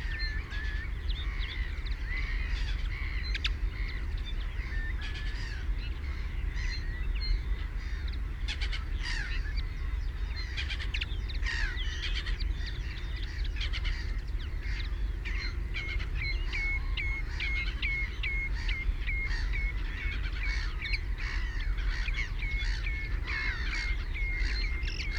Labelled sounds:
Common Linnet (Linaria cannabina)